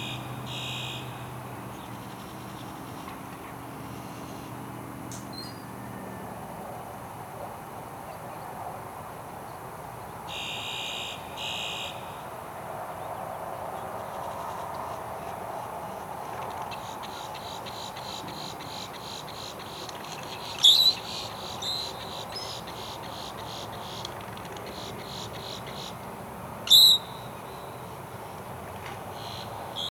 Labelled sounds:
Boat-tailed Grackle (Quiscalus major)
- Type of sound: song
- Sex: male
- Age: adult
- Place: Delmarva Peninsula (near Ocean City), Worcester County, Maryland, United States
- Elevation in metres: 0
- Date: 2021-10-05 08:00
- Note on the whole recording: About 10m away on top of gazebo in bay